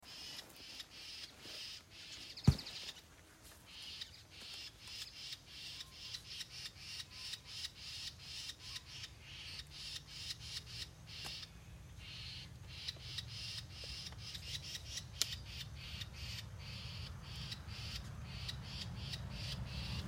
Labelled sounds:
Bar-breasted Honeyeater (Ramsayornis fasciatus)
- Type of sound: call
- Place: Kakadu National Park (near Kakadu), Northern Territory, Australia
- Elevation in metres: 80
- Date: 2023-06-25 16:00
- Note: A bird making a loud buzzing call